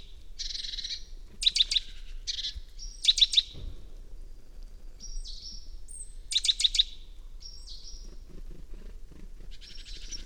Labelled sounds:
Great Tit (Parus major)
- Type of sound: call